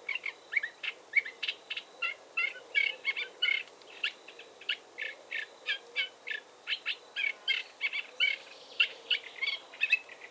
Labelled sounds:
Eurasian Reed Warbler (Acrocephalus scirpaceus)
- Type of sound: song